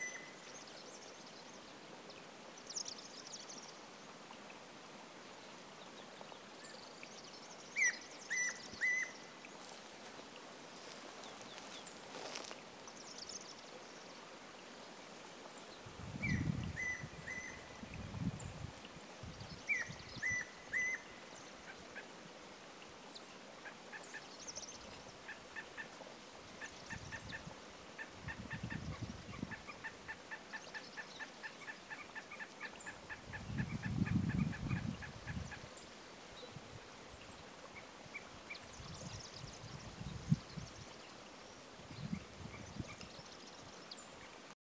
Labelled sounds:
Tawny Antpitta (Grallaria quitensis)
- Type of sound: song